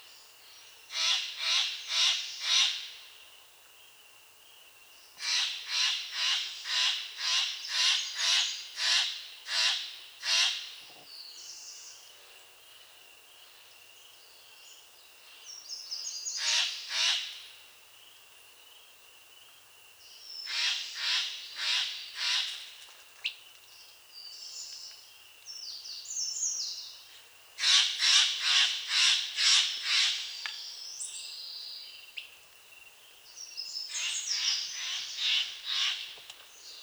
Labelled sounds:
Steller's Jay (Cyanocitta stelleri)
- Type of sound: call
- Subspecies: restricta
- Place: San Pablo Etla, San Pablo Etla, Oaxaca, Mexico
- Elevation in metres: 2300
- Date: 2023-07-01 07:48